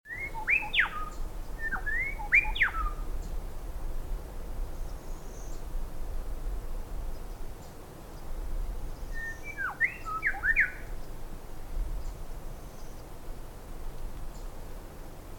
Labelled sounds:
Whiskered Wren (Pheugopedius mystacalis)
- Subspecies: mystacalis